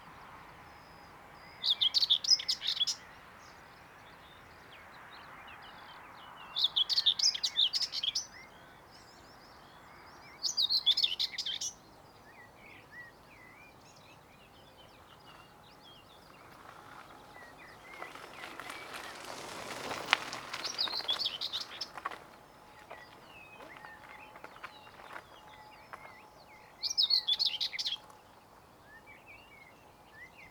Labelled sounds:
Common Whitethroat (Curruca communis)
- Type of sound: song